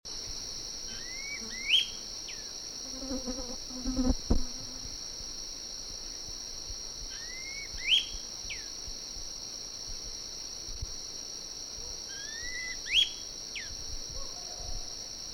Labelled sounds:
Pale-bellied Mourner (Rhytipterna immunda)
- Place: PNN Chiribiquete, sararamano, Colombia
- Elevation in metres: 350
- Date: 2000-01-04